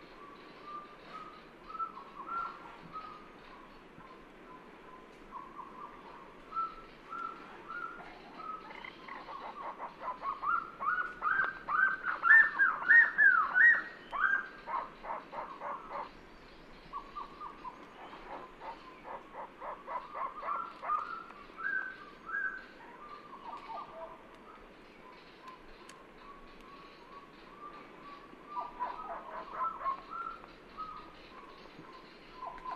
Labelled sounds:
Brown Mesite (Mesitornis unicolor)
- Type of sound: song